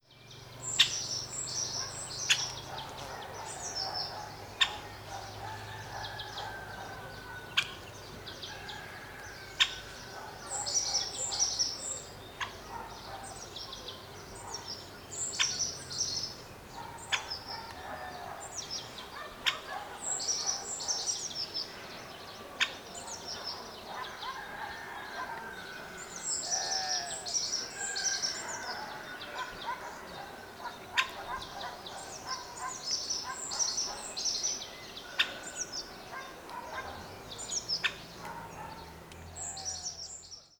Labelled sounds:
Great Spotted Woodpecker (Dendrocopos major)
- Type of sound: call
- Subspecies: numidus
- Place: Ain Soltane, Ghardimaou, Gouvernorat de Jendouba, Tunisia
- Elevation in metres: 750
- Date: 2015-05-14 17:00